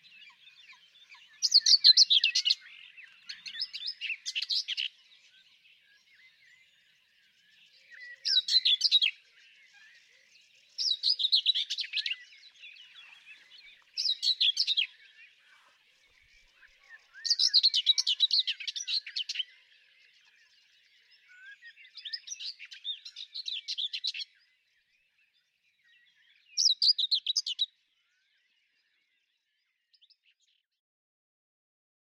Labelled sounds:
Common Whitethroat (Curruca communis)
- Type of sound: song